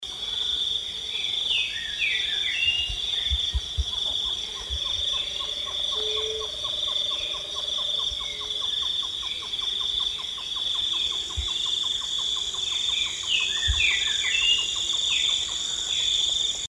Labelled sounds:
West Peruvian Screech Owl (Megascops roboratus)
- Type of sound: song
- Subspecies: roboratus
- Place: Zamora-Chinchipe: SE Zumba, Ecuador
- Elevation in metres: 1112
- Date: 2004-02-11 15:45